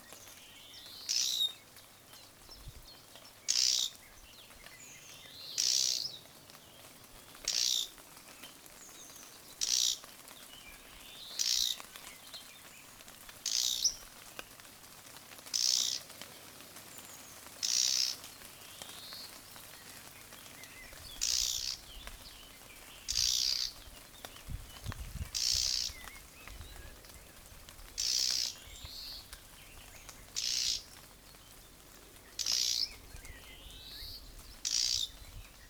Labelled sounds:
Blyth's Reed Warbler (Acrocephalus dumetorum)
- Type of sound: alarm call